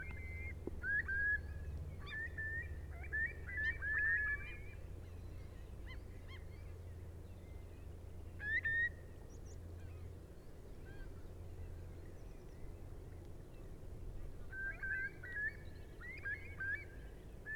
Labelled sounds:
Eurasian Curlew (Numenius arquata)
- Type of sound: call, flight call
- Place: Dervaig, Argyll and Bute, Scotland, United Kingdom
- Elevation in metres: 0
- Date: 2015-04-16 06:02
- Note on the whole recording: Curlew calls soundscape ... not filtered ... parabolic ... background noise